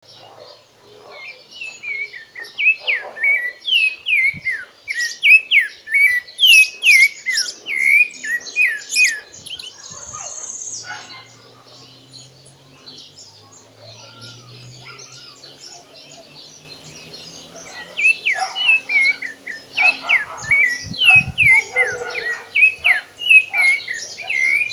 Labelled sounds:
Rufous-bellied Thrush (Turdus rufiventris)
- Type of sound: song
- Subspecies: rufiventris
- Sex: male
- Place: Pelotas, Pelotas, Rio Grande do Sul, Brazil
- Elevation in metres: 10
- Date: 2015-11-07 17:30